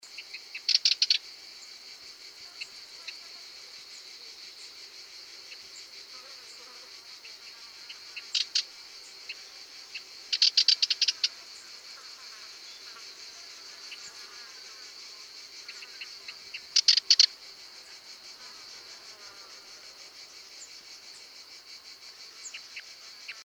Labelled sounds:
Sardinian Warbler (Curruca melanocephala)
- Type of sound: call
- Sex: male
- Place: Bellaguarda, Les Garrigues, Catalunya, Spain
- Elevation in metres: 650
- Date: 2017-07-30 09:30
- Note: soft calls 0:09 , 0:16 and preceding the rattle calls